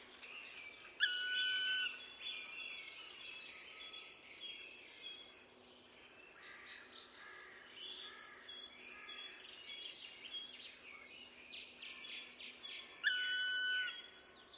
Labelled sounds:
Black Woodpecker (Dryocopus martius)
- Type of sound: call
- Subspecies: martius
- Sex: male
- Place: Golaten, Laupen, Bern, Switzerland
- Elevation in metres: 460
- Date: 2017-03-04 11:00